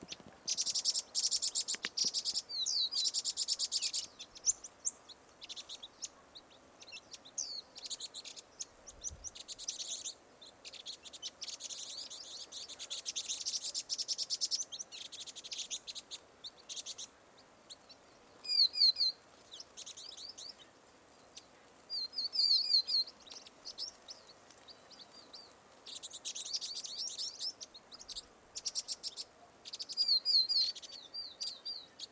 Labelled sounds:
Vinous-throated Parrotbill (Sinosuthora webbiana)
- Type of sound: call